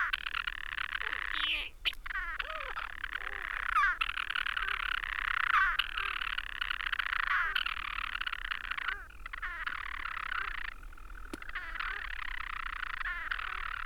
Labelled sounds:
European Storm Petrel (Hydrobates pelagicus)
- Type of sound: song